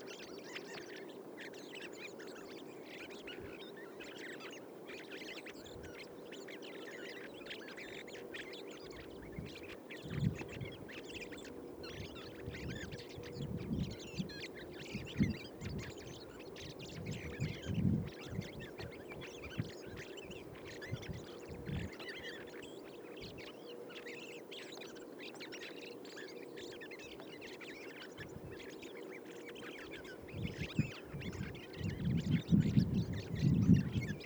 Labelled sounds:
Fieldfare (Turdus pilaris)